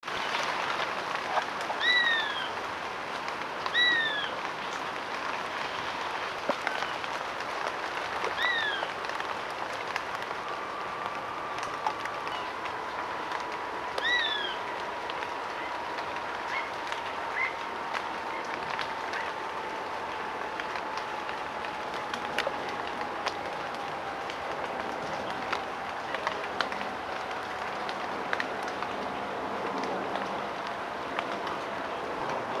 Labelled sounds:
Eurasian Sparrowhawk (Accipiter nisus)
- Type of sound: call
- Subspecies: nisus
- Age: juvenile
- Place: Send, Surrey, England, United Kingdom
- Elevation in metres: 50
- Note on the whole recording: Intervals of 15 - 20 seconds shortened, parent bird can be heard responding in the background